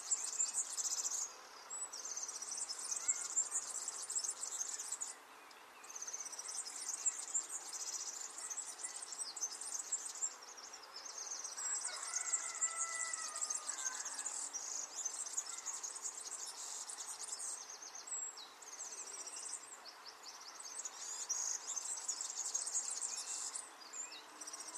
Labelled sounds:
European Serin (Serinus serinus)
- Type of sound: song